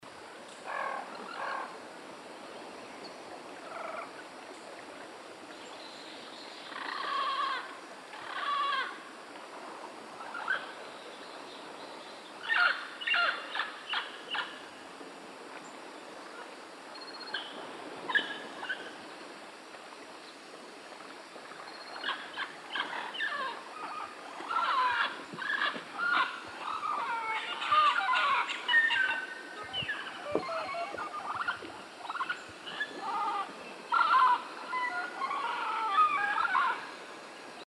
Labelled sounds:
Southern Mealy Amazon (Amazona farinosa)
- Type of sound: call
- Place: Rio Chandless, Parque Estadual Chandless, Manoel Urbano, Acre, Brazil
- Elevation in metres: 190
- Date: 2008-02-19 6:30
- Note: DCB 604-22